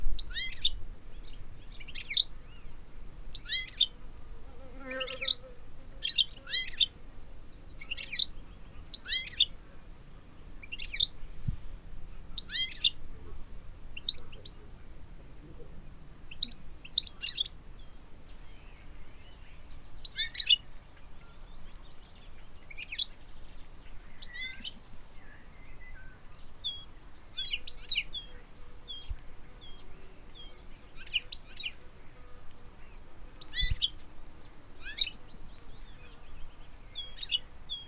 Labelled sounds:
European Goldfinch (Carduelis carduelis)
- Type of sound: song
- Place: Brandenburg (near Havelsee), Brandenburg, Germany
- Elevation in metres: 30
- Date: 2017-04-09 15:00
- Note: Subsong